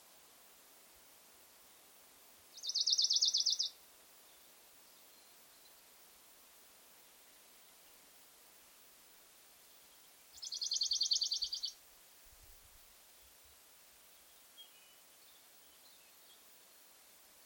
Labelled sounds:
Western Bonelli's Warbler (Phylloscopus bonelli)
- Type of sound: song
- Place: Mazaugues, Var, Provence-Alpes-Côte d'Azur, France
- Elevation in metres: 420
- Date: 2017-06-11 15:30